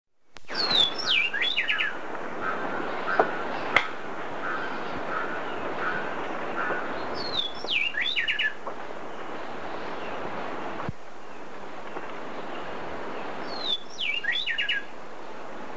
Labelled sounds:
Rufous-breasted Wren (Pheugopedius rutilus)
- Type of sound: song
- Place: near Brasso Seco, Northern Range, Trinidad & Tobago
- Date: 2007-04-08